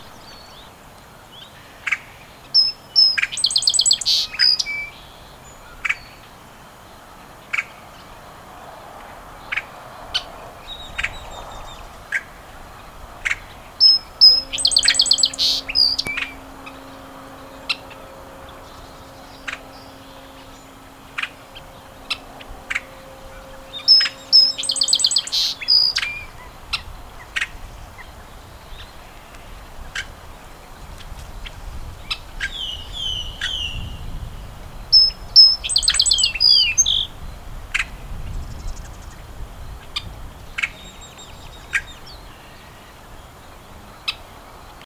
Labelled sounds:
Song Sparrow (Melospiza melodia)
- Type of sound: song
- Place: Mather Lake, Sacramento County, California, United States
- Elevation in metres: 40
- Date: 2016-07-03 08:00